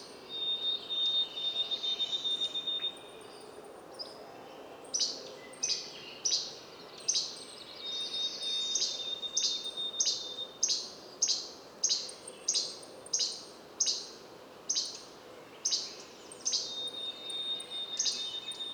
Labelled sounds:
Least Flycatcher (Empidonax minimus)
- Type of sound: call